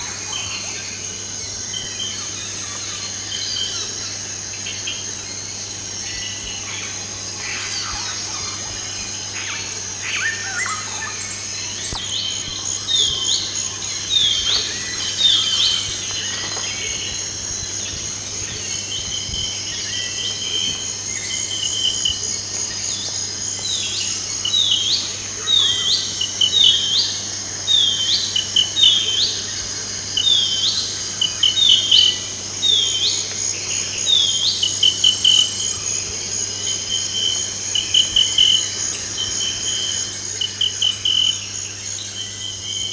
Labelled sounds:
Black-capped Becard (Pachyramphus marginatus)
- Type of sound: song
- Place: Cocha Cashu Biological Station, Manu National Park, Peru
- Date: 2001-09-25 05:00
- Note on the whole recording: dawn song; low quality-mic problems?. Habitat: Evergreen lowland forest, Flood plain forest. Ref: CC11A501